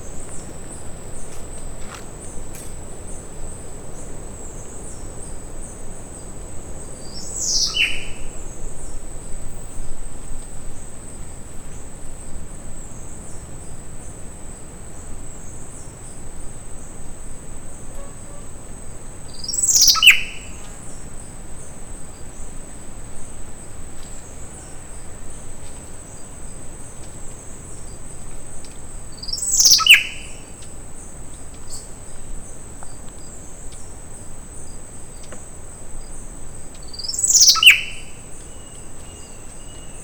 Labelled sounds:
Bay Wren (Cantorchilus nigricapillus)